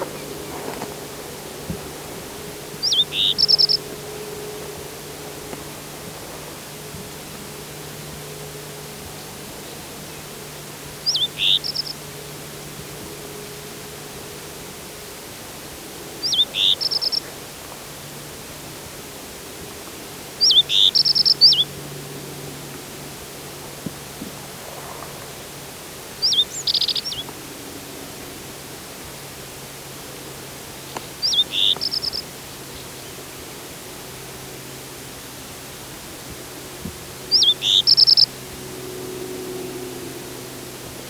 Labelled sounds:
Radde's Accentor (Prunella ocularis)
- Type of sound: song
- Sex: male
- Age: adult
- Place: Pınarbaşı Köyü, Çamardı, Niğde, Turkey
- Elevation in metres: 3200
- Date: 2023-05-09 06:00